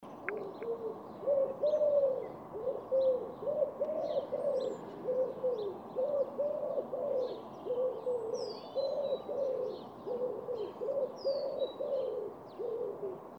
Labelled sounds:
Common Wood Pigeon (Columba palumbus)
- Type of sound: song
- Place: Thurrock (near Chafford Hundred), Essex, England, United Kingdom
- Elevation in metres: 20
- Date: 2015-04-10 18:00